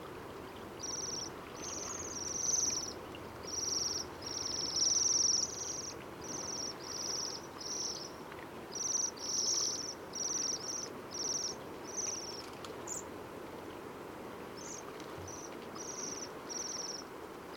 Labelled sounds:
Bohemian Waxwing (Bombycilla garrulus)
- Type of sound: call